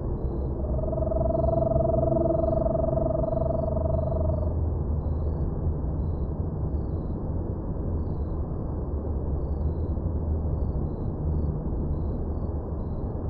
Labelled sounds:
Eastern Screech Owl (Megascops asio)
- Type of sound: song